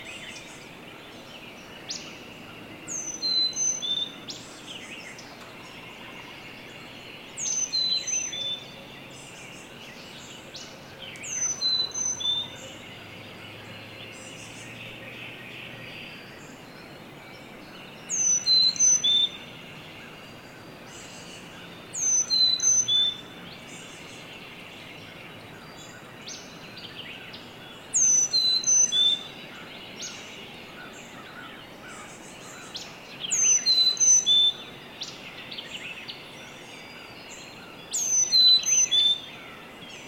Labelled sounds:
Carolina Chickadee (Poecile carolinensis)
- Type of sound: song
- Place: Hendrix Habitat - Fairview, Williamson County, Tennessee, United States
- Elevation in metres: 260
- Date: 2019-04-14 06:30
- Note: Recorded on: H4n Pro with Sennheiser ME66